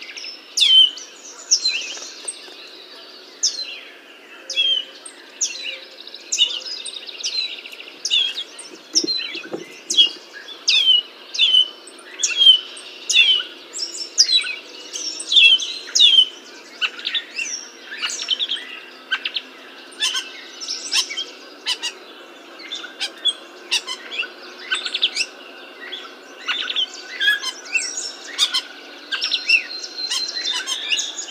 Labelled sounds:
Grey Catbird (Dumetella carolinensis)